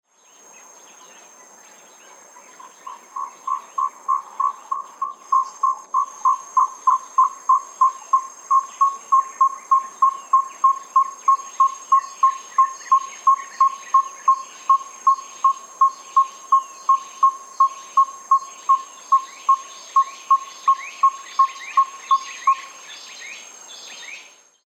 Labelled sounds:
Yellow-rumped Tinkerbird (Pogoniulus bilineatus)
- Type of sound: song
- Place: Ruhija, Bwindi Impenetrable Forest, Kisoro, Western Region, Uganda
- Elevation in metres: 2400
- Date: 2015-02-26 14:37